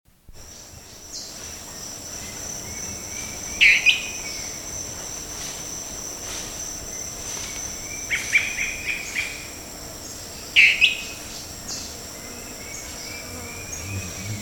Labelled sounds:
Dwarf Tyrant-Manakin (Tyranneutes stolzmanni)
- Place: PNN Chiribiquete, cunaré- Amú, Colombia
- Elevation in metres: 350
- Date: 2001-01-02